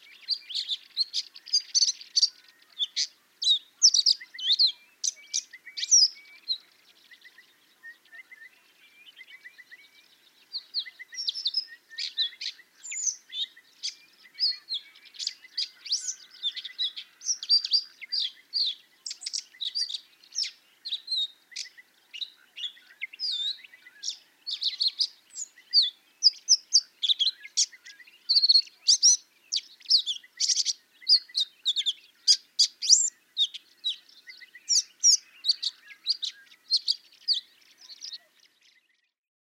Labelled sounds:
Karoo Scrub Robin (Cercotrichas coryphoeus)
- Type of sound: song